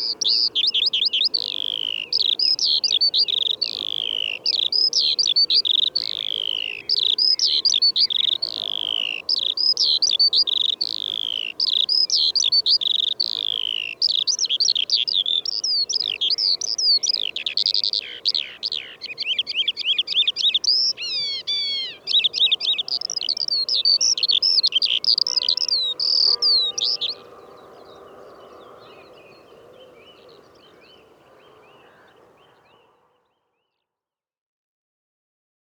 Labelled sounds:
Eurasian Skylark (Alauda arvensis)
- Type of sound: song